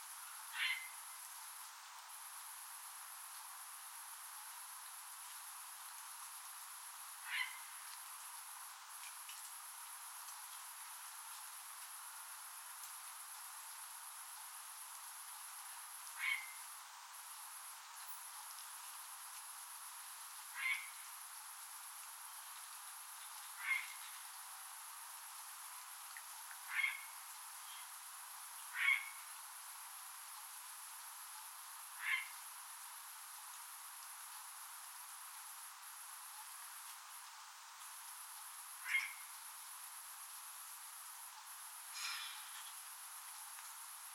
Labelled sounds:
Grey Heron (Ardea cinerea)
- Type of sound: flight call